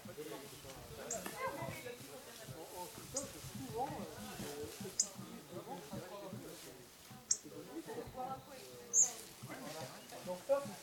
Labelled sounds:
Hawfinch (Coccothraustes coccothraustes)
- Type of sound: song